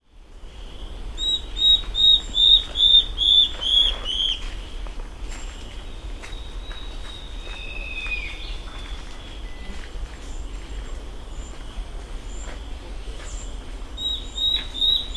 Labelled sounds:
Black-faced Antbird (Myrmoborus myotherinus)
- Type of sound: song
- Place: Manacapuru, Amazonas, Brazil
- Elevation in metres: 40
- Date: 2016-11-06 09:00